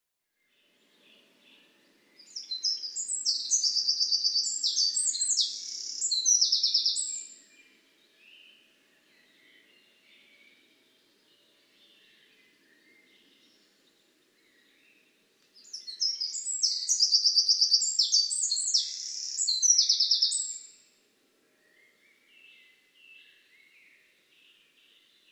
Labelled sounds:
Eurasian Wren (Troglodytes troglodytes)
- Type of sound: song
- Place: Boortmeerbeek, Vlaams-Brabant, Vlaanderen, Belgium
- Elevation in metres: 10
- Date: 2017-07-16 5:50